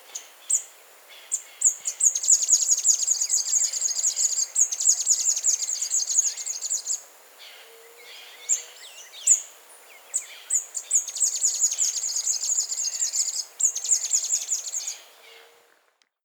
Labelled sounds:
Scrub Tanager (Stilpnia vitriolina)
- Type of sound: song
- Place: Mana Dulce, Cundinamarca, Colombia
- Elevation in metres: 380
- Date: 2020-03-20 17:00